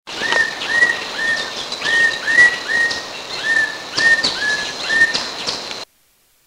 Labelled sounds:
Red-throated Alethe (Chamaetylas poliophrys)
- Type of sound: call
- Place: Bigugu Trail, Nyungwe Forest, SW Rwanda, Rwanda
- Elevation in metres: 2300
- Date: 2010-01-24 16:30